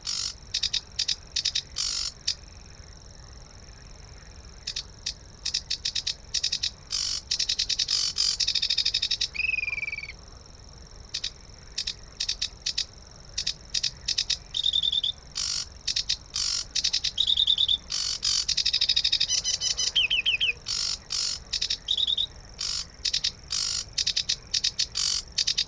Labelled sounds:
Sedge Warbler (Acrocephalus schoenobaenus)
- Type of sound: song